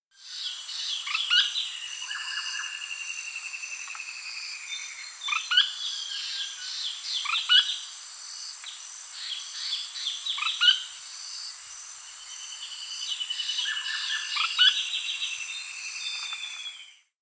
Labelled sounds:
Chestnut-throated Spinetail (Synallaxis cherriei)
- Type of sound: song
- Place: Amazon Manu Lodge, Madre de Dios, Peru
- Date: 2009-07-23 08:30
- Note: ID certainty 100%. (Archiv. tape 543 side A track 135 seq. A)